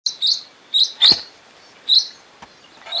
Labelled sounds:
Cobalt-rumped Parrotlet (Forpus xanthopterygius)
- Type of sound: flight call, song
- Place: Santa Rita do Novo Destino, Goiás, Chácara Jayrson, Brazil
- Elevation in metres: 500
- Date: 2017-11-25 09:20